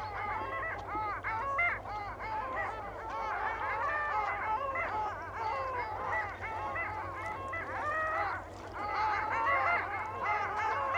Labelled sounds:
Long-tailed Duck (Clangula hyemalis)
- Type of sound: song